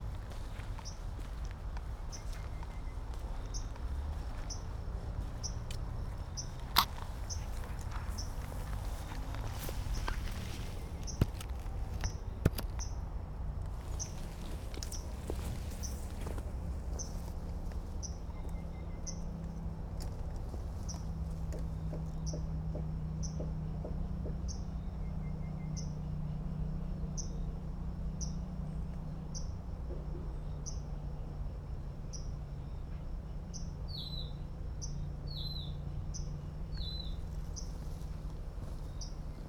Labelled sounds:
Arctic Warbler (Phylloscopus borealis)
- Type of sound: call
- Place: Shuangxi District, New Taipei City, Taiwan
- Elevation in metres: 10
- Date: 2023-01-08 10:10